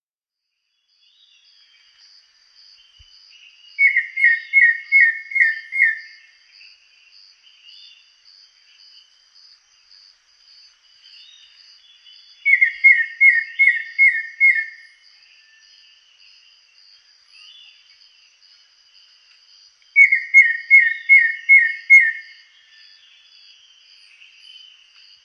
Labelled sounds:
Goeldi's Antbird (Percnostola goeldii)
- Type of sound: song
- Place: Manu Amazonia Lodge, Cuzco, Peru
- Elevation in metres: 200
- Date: 2009-07-21 07:00
- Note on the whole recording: ID certainty 100%. (Archiv. tape 542 side A track 28 seq. A)